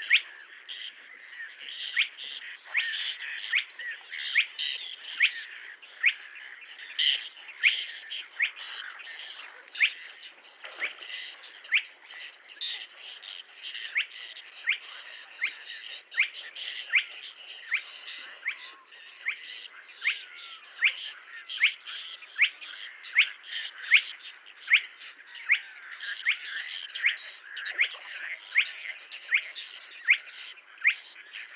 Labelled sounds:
Spotted Crake (Porzana porzana)
- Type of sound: song